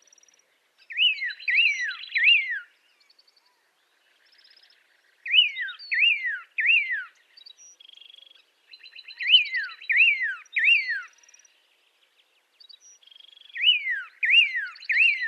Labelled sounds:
Pyrrhuloxia (Cardinalis sinuatus)
- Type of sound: song